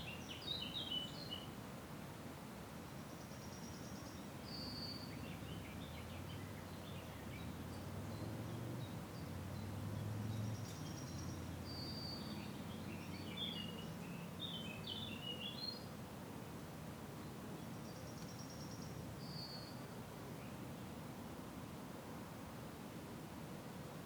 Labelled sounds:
Yellowhammer (Emberiza citrinella)